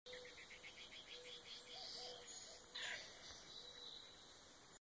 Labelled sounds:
Canyon Wren (Catherpes mexicanus)
- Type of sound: female song
- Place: Parker, La Paz County, Arizona, United States
- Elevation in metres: 160
- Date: 2015-06-10 05:30